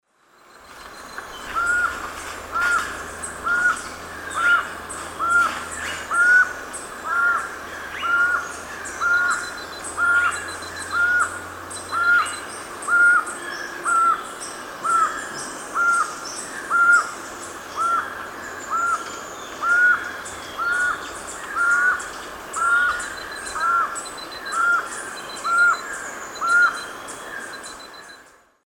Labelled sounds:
Chestnut-tipped Toucanet (Aulacorhynchus derbianus)
- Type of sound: song
- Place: Napo: km 11.6 Narupa-Loreto road, Ecuador
- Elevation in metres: 1275